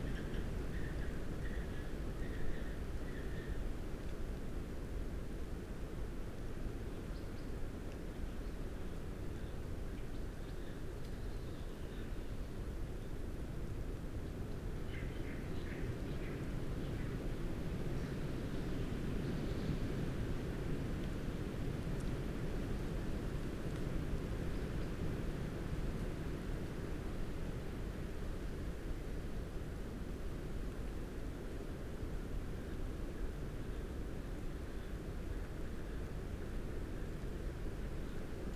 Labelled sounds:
Common Pheasant (Phasianus colchicus)